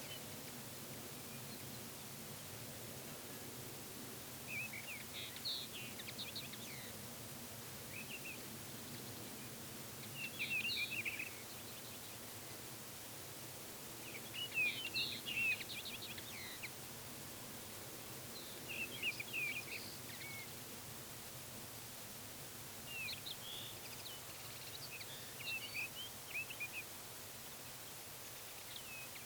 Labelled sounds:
Mistle Thrush (Turdus viscivorus)